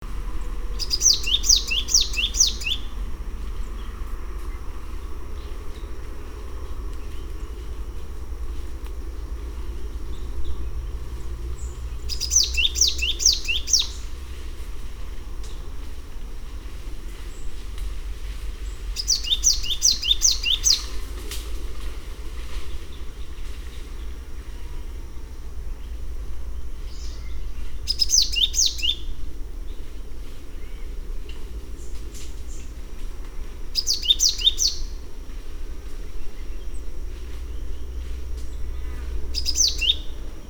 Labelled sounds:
Loten's Sunbird (Cinnyris lotenius)
- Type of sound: song
- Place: Sancordem VP (near Sancordem), South Goa, Goa, India
- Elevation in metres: 60
- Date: 2013-11-26 10:00